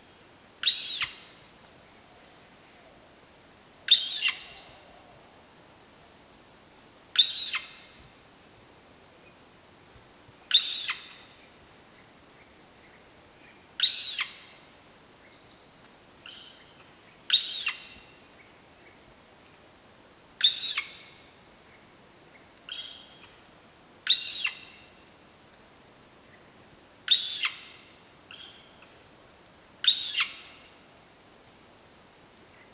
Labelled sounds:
Black Woodpecker (Dryocopus martius)